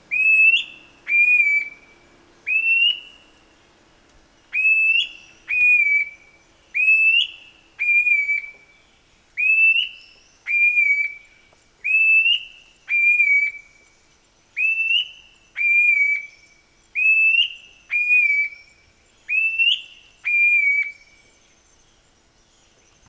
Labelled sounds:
Falcated Wren-Babbler (Ptilocichla falcata)
- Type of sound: song